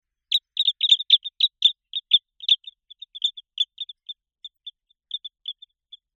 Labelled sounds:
Red Crossbill (Loxia curvirostra)
- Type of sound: flight call
- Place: Warszawa, Warszawa, mazowieckie, Poland
- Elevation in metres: 90
- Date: 2017-10-15 11:00
- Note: Ce